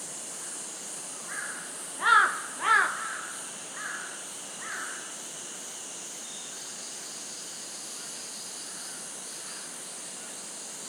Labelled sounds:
Okinawa Robin (Larvivora namiyei)
- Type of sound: song